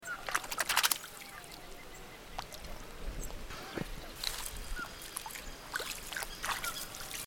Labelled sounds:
Marabou Stork (Leptoptilos crumenifer)
- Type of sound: drinking water and walking through water in the end
- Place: Lake Ziway - Southwestern shore, Oromia, Ethiopia
- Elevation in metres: 1600
- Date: 2019-10-27 09:00
- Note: Recorded with my ZOOM H5 Handy Recorder. High Pass Filter applied with Audacity Marabou Stork drinking water and the end we can hear the stork walking through water